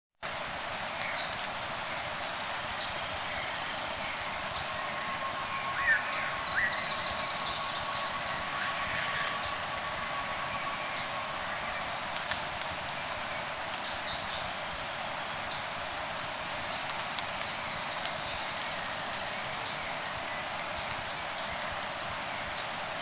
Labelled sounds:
Ochre-collared Piculet (Picumnus temminckii)
- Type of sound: song
- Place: Refugio Moconá, Moconá, Misiones, Argentina